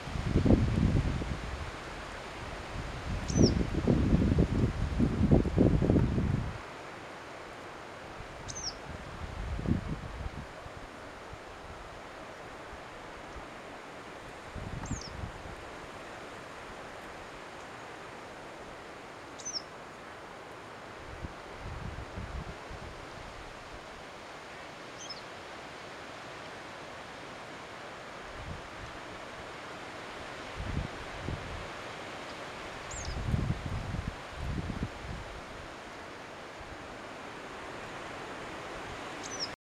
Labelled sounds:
Western Yellow Wagtail (Motacilla flava)
- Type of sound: song